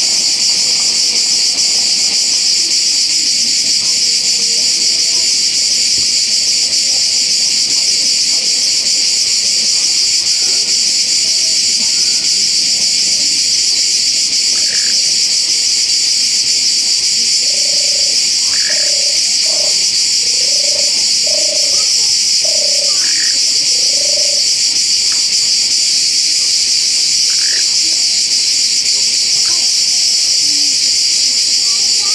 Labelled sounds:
European Turtle Dove (Streptopelia turtur)
- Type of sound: song